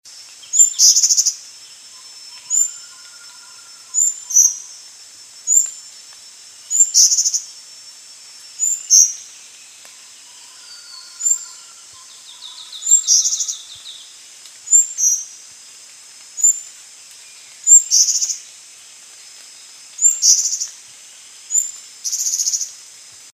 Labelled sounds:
Rufous-chested Flycatcher (Ficedula dumetoria)
- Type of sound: call
- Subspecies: muelleri
- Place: Danum Valley Field Centre, Danum Valley, Sabah, Borneo, Malaysia
- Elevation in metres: 160
- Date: 2008-06-22